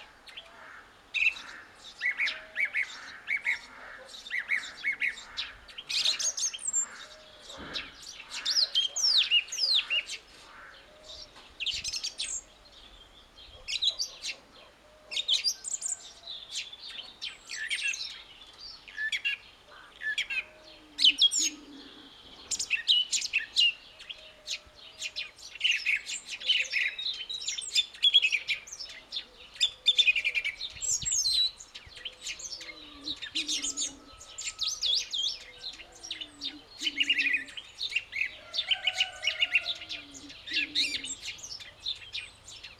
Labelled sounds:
Song Thrush (Turdus philomelos)
- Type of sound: song